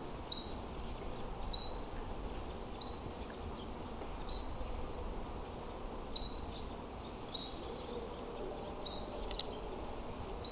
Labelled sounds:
Common Chiffchaff (Phylloscopus collybita)
- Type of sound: call